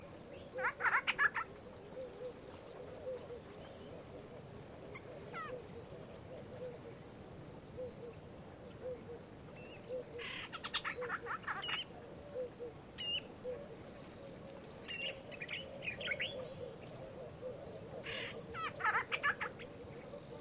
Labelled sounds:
Simple Greenbul (Chlorocichla simplex)
- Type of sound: song
- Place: Grand-Bassam, Sud-Comoé, Ivory Coast
- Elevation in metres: 0
- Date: 2017-01-11 08:30
- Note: In dense shrubs next to a pond, not far from the sea. Probably same bird as in XC350113